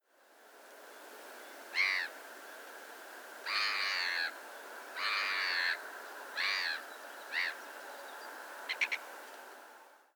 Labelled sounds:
Black-headed Gull (Chroicocephalus ridibundus)
- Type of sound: flight call
- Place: Tychy Hetmańska (near Tychy), Tychy, śląskie, Poland
- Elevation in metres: 260
- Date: 2020-04-18 07:09
- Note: Urban area, high pass filter 1000 Hz 6 dB, ZOOM H1n